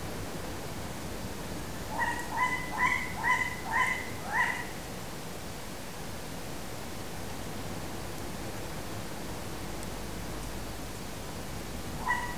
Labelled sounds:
Long-eared Owl (Asio otus)
- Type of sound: call